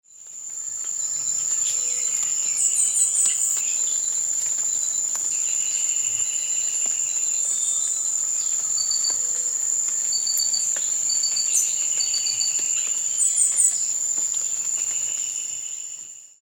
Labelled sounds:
Band-tailed Barbthroat (Threnetes ruckeri)
- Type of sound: flight call
- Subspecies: ruckeri
- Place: Esmeraldas: Playa de Oro, village and vicinity, Río Santiago, Ecuador
- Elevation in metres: 60
- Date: 1996-05-27